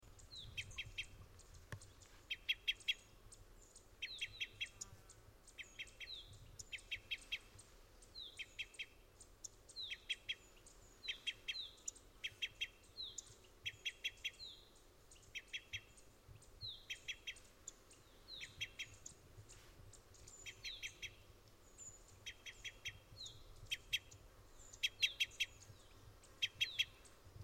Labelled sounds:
Red Crossbill (Loxia curvirostra)
- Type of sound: call
- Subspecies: stricklandi
- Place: Cañada de León, Santa Catarina Ixtepeji, Oaxaca, Mexico
- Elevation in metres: 2900
- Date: 2021-12-20 12:00